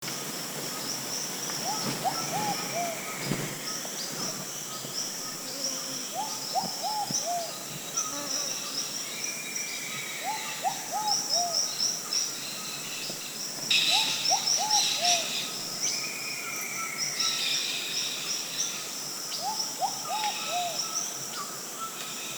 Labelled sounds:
Ruddy Pigeon (Patagioenas subvinacea)
- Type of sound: song
- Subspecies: recondita
- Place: Cujubim, Rondônia, Brazil
- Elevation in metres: 110
- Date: 2014-11-08 06:30